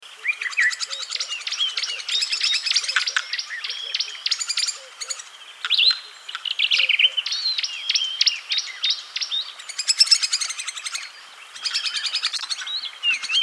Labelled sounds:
Cardinal Woodpecker (Dendropicos fuscescens)
- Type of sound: call
- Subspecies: intermedius
- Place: Bonamanzi Game Park, KwaZulu-Natal, South Africa
- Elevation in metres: 70
- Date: 2019-11-07 17:26